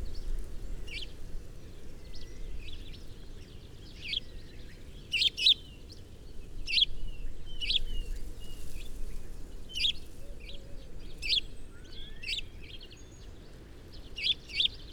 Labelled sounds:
Eurasian Tree Sparrow (Passer montanus)
- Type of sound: call